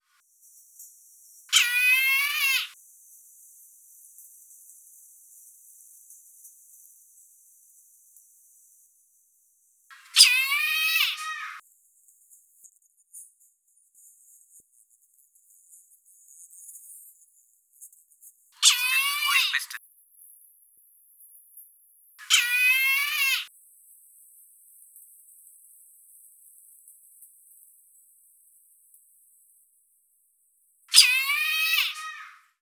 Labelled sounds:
Brahminy Kite (Haliastur indus)
- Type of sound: call
- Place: Keezhariyur, Kozhikode, Kerala, India
- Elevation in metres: 20
- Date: 2019-11-11 10:00